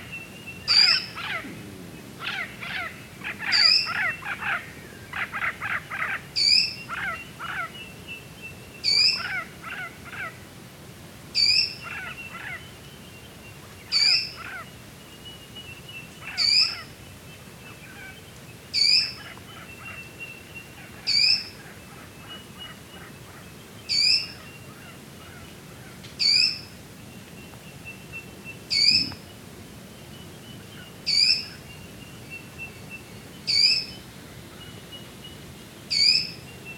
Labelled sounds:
Santa Marta Antpitta (Grallaria bangsi)
- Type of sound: call